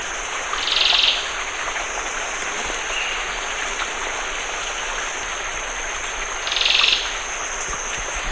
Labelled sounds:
Bay Wren (Cantorchilus nigricapillus)
- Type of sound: call
- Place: Darien Cana, Panama
- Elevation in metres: 600
- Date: 1995-04-15 16:00
- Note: ID certainty 100%. (Archiv. tape 28 side B track 41 seq. A)